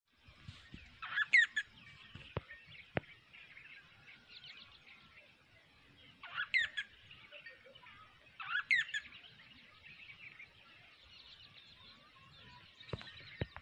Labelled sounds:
D'Arnaud's Barbet (Trachyphonus darnaudii)
- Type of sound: call
- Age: adult
- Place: Mandegee farm, oloitoktok, Kenya
- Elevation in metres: 1500
- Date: 2020-11-11 9:48
- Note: bird vocalising naturally after play-back